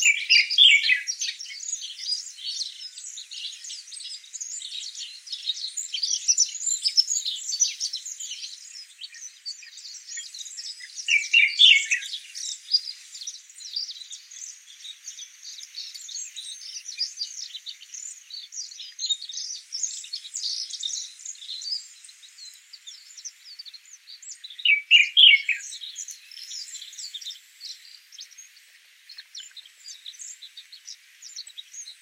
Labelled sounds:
Black-faced Bunting (Emberiza spodocephala)
- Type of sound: song